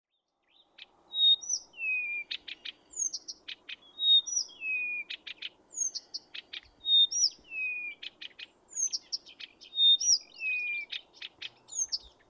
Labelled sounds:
Blyth's Reed Warbler (Acrocephalus dumetorum)
- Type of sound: song
- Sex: male
- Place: Fet, Akershus, Norway
- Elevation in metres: 150
- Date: 2014-06-25 01:20